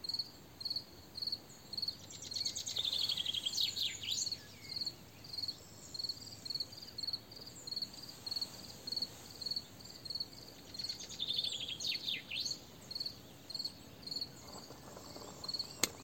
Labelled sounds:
Common Chaffinch (Fringilla coelebs)
- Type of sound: song